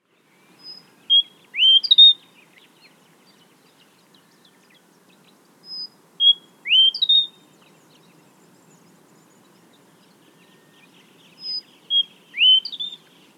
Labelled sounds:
Western Bristlebird (Dasyornis longirostris)
- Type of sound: song
- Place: Arpenteur Nature Reserve, Cheynes Beach, Western Australia, Australia
- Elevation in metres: 30
- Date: 2017-07-27 07:30